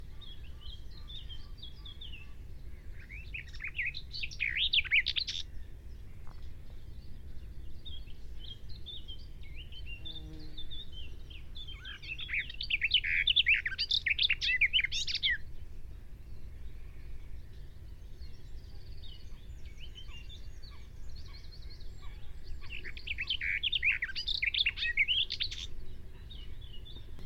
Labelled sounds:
Garden Warbler (Sylvia borin)
- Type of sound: song
- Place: Hensies, Hainaut, Wallonie, Belgium
- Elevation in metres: 20
- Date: 2020-06-02 09:40